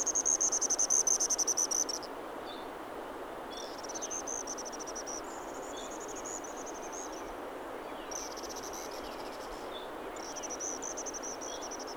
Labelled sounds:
Andean Swift (Aeronautes andecolus)
- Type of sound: call